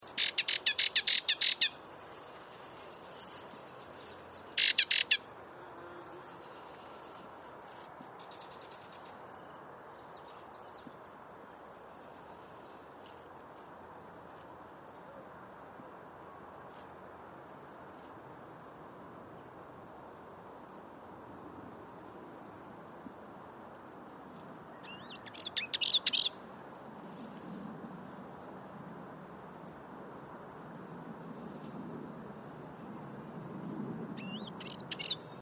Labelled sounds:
Sardinian Warbler (Curruca melanocephala)
- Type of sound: call, song
- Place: Plans de la Vinya nova, Collbató, Catalunya, Spain
- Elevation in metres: 440
- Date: 2017-03-18 11:58